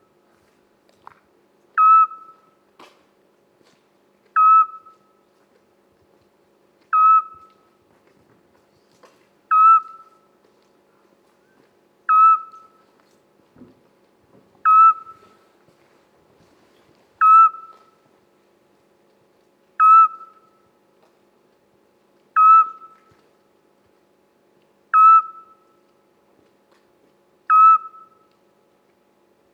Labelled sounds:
Eurasian Scops Owl (Otus scops)
- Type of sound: song
- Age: adult
- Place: İbradı, Antalya, Turkey
- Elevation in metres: 800
- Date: 2023-05-06 20:00